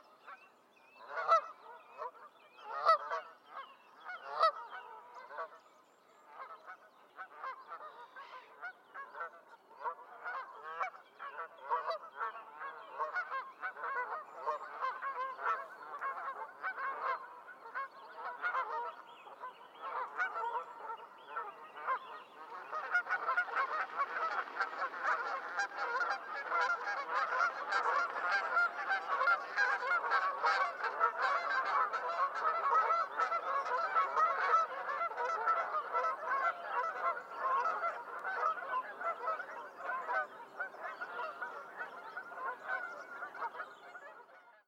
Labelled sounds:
Canada Goose (Branta canadensis)
- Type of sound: call